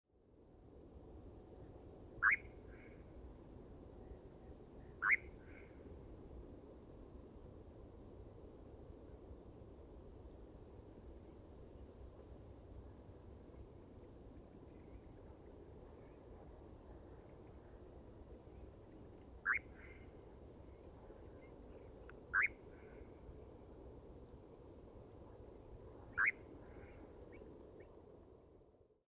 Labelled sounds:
European Nightjar (Caprimulgus europaeus)
- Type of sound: call
- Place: Ängelholm Municipality, Skåne län, Sweden
- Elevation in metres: 0
- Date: 2019-06-13 23:00
- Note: Calling in flight